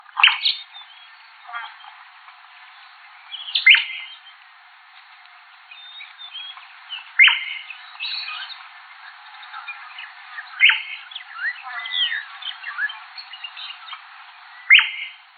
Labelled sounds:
Crimson-breasted Shrike (Laniarius atrococcineus)
- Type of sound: call
- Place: Klerksdorp, Southern DC, North West, South Africa
- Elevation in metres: 1400
- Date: 2018-12-26 05:30